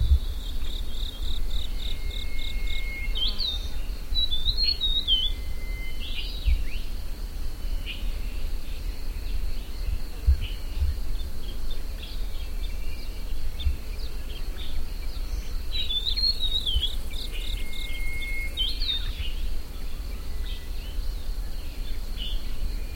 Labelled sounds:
Huet's Fulvetta (Alcippe hueti)
- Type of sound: song